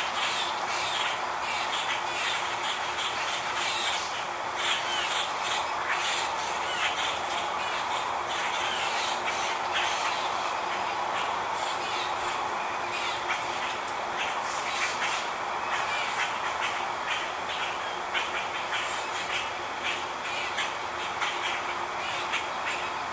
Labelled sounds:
Common Grackle (Quiscalus quiscula)
- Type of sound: flight call